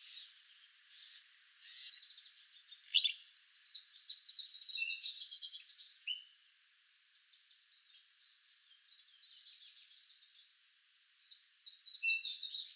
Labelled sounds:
Willow Flycatcher (Empidonax traillii)
- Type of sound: song